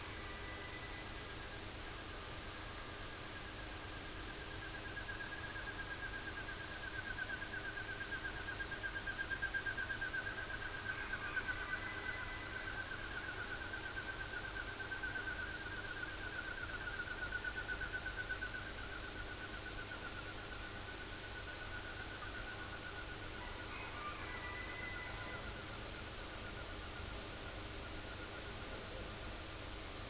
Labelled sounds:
Common Goldeneye (Bucephala clangula)
- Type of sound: wingbeats
- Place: Minnertsga, Waadhoeke, Friesland, Netherlands
- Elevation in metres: 0
- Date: 2021-11-16 04:00